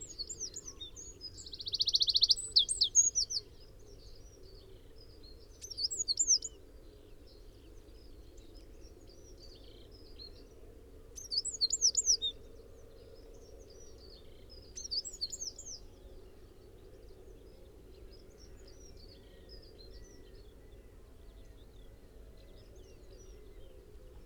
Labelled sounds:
Eurasian Wren (Troglodytes troglodytes)
- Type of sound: song
- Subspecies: troglodytes
- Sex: male
- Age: adult
- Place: Ryedale District (near Helperthorpe), North Yorkshire, England, United Kingdom
- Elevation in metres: 80
- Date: 2021-04-04 06:45